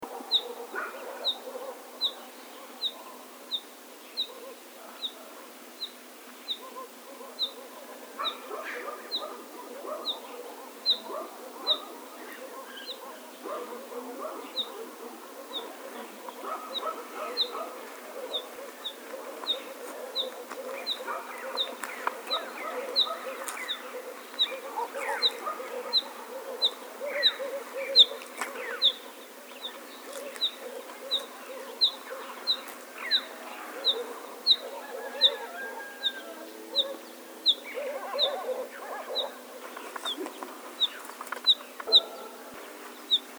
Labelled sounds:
Northern Wheatear (Oenanthe oenanthe)
- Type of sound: call
- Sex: male
- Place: Mongonmorit, Tov, Mongolia
- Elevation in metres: 2000
- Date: 2013-05-09 05:30